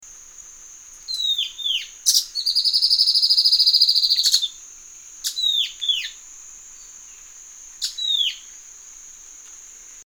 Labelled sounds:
Spot-winged Antbird (Myrmelastes leucostigma)
- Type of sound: call, song
- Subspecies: subplumbeus
- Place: El Para, east of Archidona, Napo, Ecuador
- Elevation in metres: 250
- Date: 2011-01-14 11:15